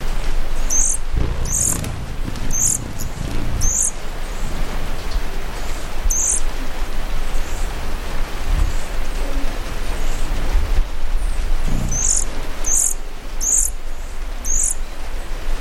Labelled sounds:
Velvet-purple Coronet (Boissonneaua jardini)
- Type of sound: song, dusk song
- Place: Ecuador Mindo Loma, Pichincha, Ecuador
- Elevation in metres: 1900
- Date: 2010-09-19 16:51